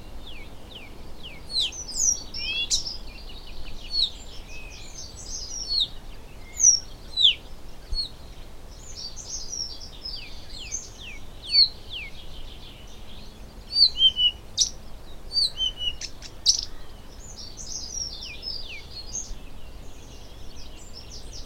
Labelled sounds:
Blyth's Reed Warbler (Acrocephalus dumetorum)
- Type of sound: song